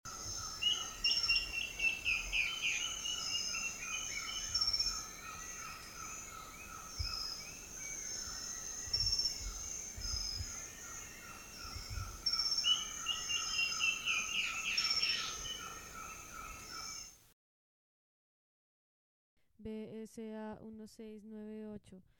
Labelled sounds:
Imeri Warbling Antbird (Hypocnemis flavescens)
- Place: PNN Chiribiquete, mesay Alto, Colombia
- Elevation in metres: 350
- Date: 2000-01-01